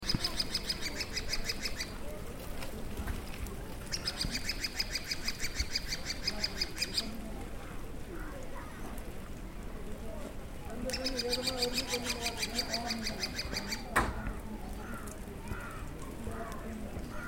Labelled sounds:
Brown-fronted Woodpecker (Dendrocoptes auriceps)
- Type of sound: call
- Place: Sarahan, Shimla, Himachal Pradesh, India
- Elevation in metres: 2200
- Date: 2013-01-20 16:00